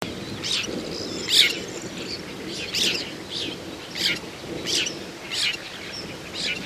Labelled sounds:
Lesser Grey Shrike (Lanius minor)
- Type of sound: call
- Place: Jandari, Georgia
- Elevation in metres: 300
- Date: 2013-05-16 12:00